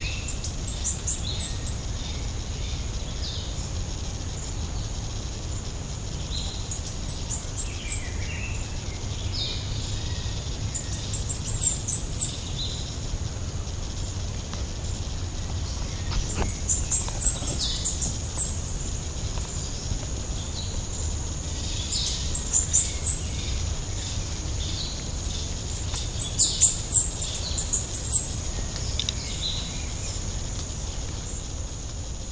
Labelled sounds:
Golden-winged Sparrow (Arremon schlegeli)
- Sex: male
- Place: San Felipe, Cocorote, Yaracuy, Venezuela
- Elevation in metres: 400
- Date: 2015-08-15 11:30